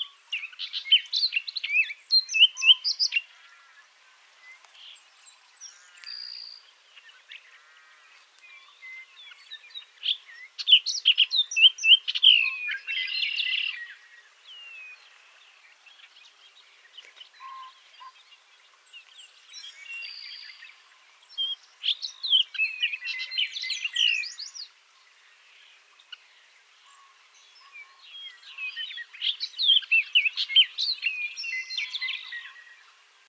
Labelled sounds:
Baltimore Oriole (Icterus galbula)
- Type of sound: song
- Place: Bowdoin National Wildlife Refuge, Phillips Co., Montana, United States
- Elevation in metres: 600
- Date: 2014-06-06 05:12
- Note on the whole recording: song of one-year-old male; first of three recordings of it